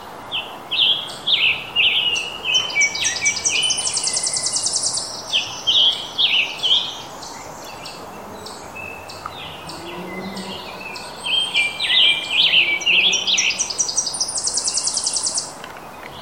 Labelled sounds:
Tennessee Warbler (Leiothlypis peregrina)
- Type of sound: song
- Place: Neutaconkanut Park, Providence, Providence County, Rhode Island, United States
- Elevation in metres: 40
- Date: 2016-05-14 07:30
- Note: Recorded with Canon EOS Rebel T3i built-in mic, then edited with Audacity. Habitat: well-forested city park next to a small pond and hillside. Singing high in the canopy, unseen. Conditions: Cool, sunny morning